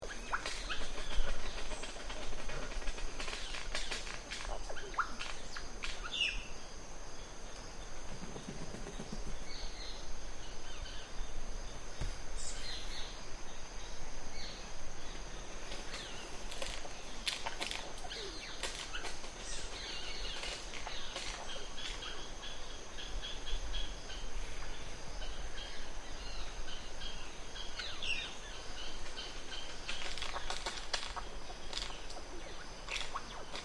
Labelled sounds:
Crested Oropendola (Psarocolius decumanus)
- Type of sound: song
- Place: Manu Learning Center, Madre de Dios, Peru
- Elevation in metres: 500
- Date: 2011-06-03 07:09
- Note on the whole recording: same bird and rec session as XC122311. the song, plus wing-rustling as part of the full display. Dusky Titi monkeys start calling about 40 seconds into the recording